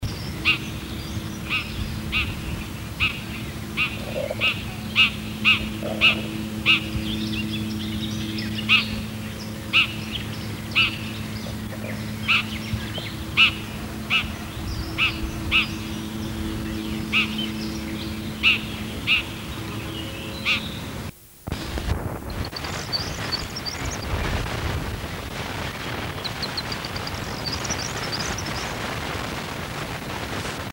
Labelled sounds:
Red-backed Shrike (Lanius collurio)
- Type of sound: call, song
- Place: Hallands Väderö, Sweden
- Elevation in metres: 10
- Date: 2009-05-30 11:50
- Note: Also gave a Whitethroat-like song